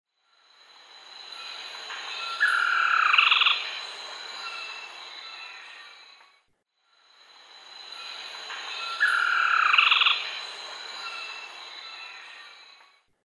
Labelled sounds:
Black-throated Trogon (Trogon rufus)
- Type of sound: alarm call
- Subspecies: cupreicauda
- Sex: male
- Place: Esmeraldas: Playa de Oro, foothill zone ca. 7 km E of village, Río Santiago, Ecuador
- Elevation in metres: 250
- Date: 2000-03-28